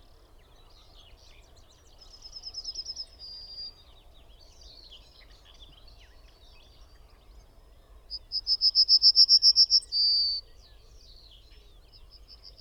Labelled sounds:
Yellowhammer (Emberiza citrinella)
- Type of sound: song